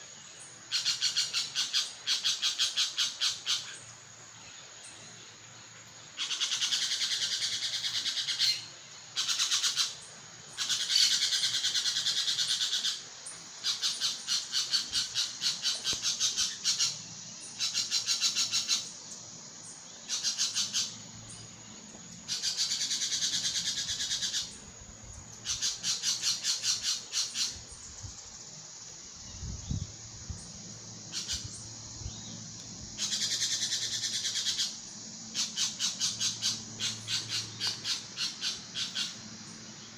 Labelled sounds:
Orange-chinned Parakeet (Brotogeris jugularis)
- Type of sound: song